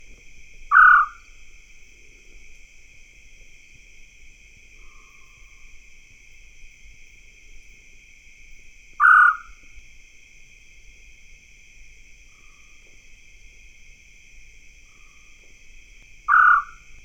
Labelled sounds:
Arabian Scops Owl (Otus pamelae)
- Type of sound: song
- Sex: male
- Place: Dhofar Governorate, Oman
- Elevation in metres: 220
- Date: 2018-11-20 22:30